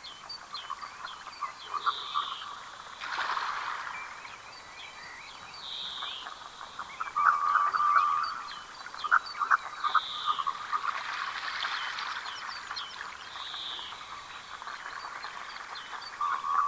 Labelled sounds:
Common Merganser (Mergus merganser)
- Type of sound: song